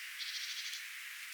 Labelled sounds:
Great Tit (Parus major)
- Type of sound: call
- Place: Rechka Mishiha village at Baikal Ringing Station, Tankhoy, Irkutsk, Russian Federation
- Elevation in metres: 461
- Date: 2018-05-27 10:11